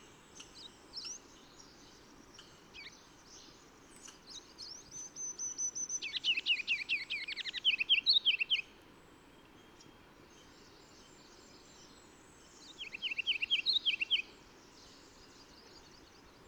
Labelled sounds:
Ruby-crowned Kinglet (Corthylio calendula)
- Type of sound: song